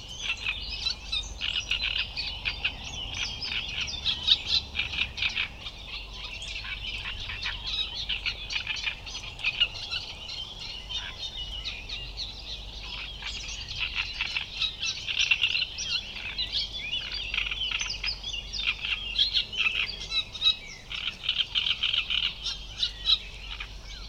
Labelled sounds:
Great Reed Warbler (Acrocephalus arundinaceus)
- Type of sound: song